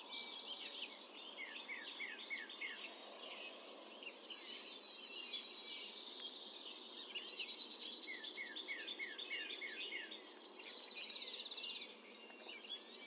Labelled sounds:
Prairie Warbler (Setophaga discolor)
- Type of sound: song